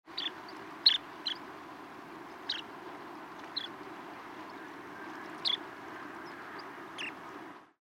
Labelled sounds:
Curlew Sandpiper (Calidris ferruginea)
- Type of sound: call
- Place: Walvisbay area, Namibia
- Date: 2016-11-07 17:00